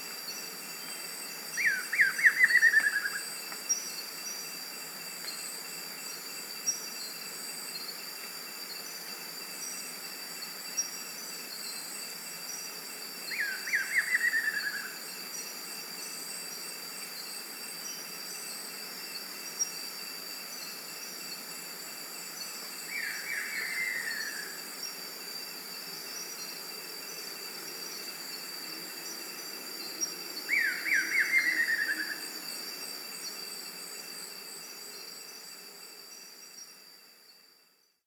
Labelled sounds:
Amazonian Barred Woodcreeper (Dendrocolaptes certhia)